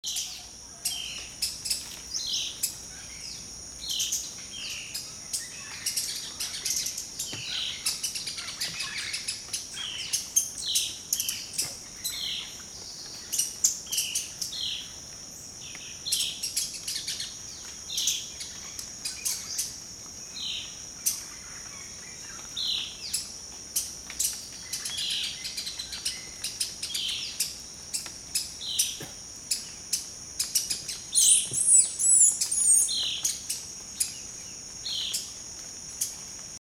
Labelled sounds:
Grey-headed Tanager (Eucometis penicillata)
- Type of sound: alarm call
- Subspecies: penicillata
- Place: left bank Rio Guama, Com. Menino Jesus, Brazil
- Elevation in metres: 20
- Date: 2017-07-12 07:30
- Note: Alarm calls to a 1.5 m snake